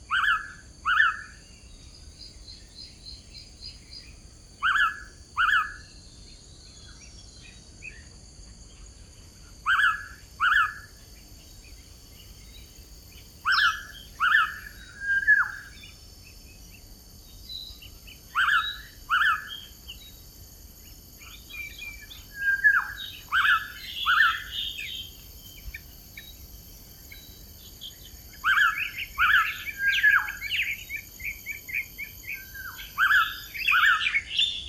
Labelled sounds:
Blue-winged Pitta (Pitta moluccensis)
- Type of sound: song
- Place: Kranji Marshes, Singapore
- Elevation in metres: 10
- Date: 2022-04-08 07:46